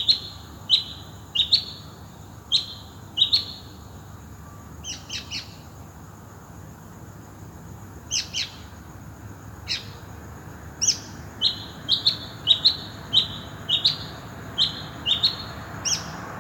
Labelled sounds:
White-throated Honeyeater (Melithreptus albogularis)
- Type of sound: dawn song